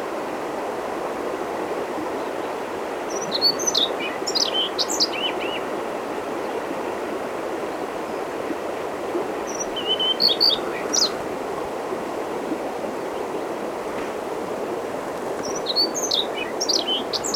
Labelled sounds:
Siberian Rubythroat (Calliope calliope)
- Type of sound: song